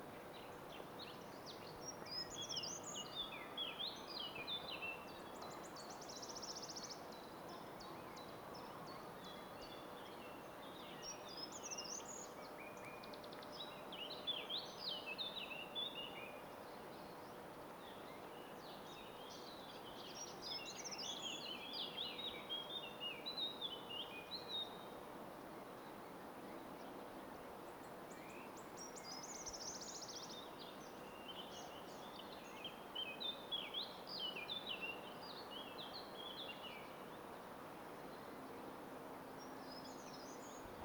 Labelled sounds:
Short-toed Treecreeper (Certhia brachydactyla)
- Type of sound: song
- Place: Kraków, Kraków, Małopolskie, Poland
- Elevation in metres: 200
- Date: 2022-04-26 15:30